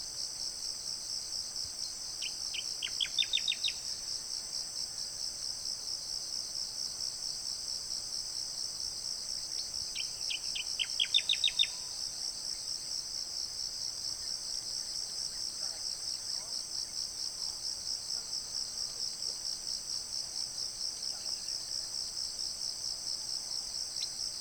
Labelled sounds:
Striated Grassbird (Megalurus palustris)
- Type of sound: song